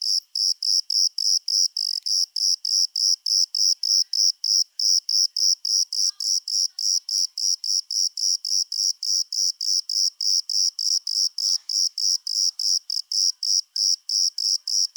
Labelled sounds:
Eumodicogryllus bordigalensis
- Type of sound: calling song